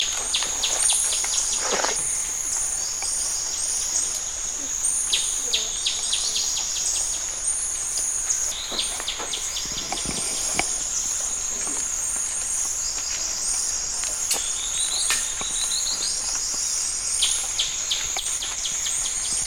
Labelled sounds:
Chestnut-rumped Woodcreeper (Xiphorhynchus pardalotus)
- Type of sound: song
- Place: km 88 area, Bolivar, Venezuela
- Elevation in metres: 100
- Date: 1994-07-04 06:00
- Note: ID certainty 100%. (Archiv. tape 11 side A track 41 seq. A)